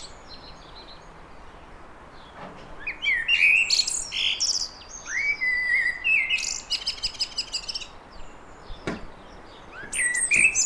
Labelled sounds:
Common Blackbird (Turdus merula)
- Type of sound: song